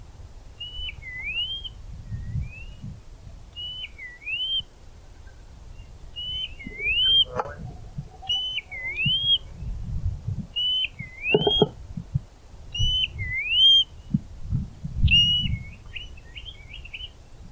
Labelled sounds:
Pacific Golden Plover (Pluvialis fulva)
- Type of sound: song
- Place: Teller, Nome, Alaska, United States
- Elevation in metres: 220
- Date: 2018-05-26 14:30